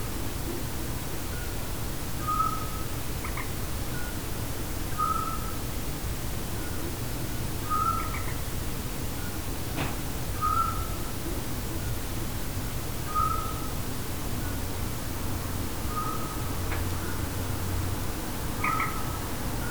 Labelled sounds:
Common Moorhen (Gallinula chloropus)
- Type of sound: nocturnal flight call
- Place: Cuenca Alta del Manzanares (near Soto del Real), Madrid, Comunidad de Madrid, Spain
- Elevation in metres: 950
- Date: 2002-04-11 05:30